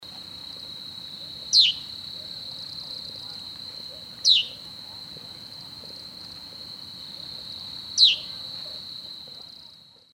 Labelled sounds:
Southern Yellowthroat (Geothlypis velata)
- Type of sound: call
- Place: Itanhaem. Chacaras Bopiranga, Brazil
- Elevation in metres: 10
- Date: 2000-08-05 17:33
- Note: Wet area in coastal white sand forest. Male